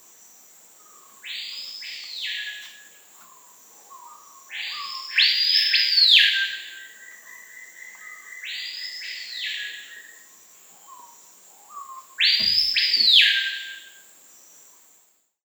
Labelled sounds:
Screaming Piha (Lipaugus vociferans)
- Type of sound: song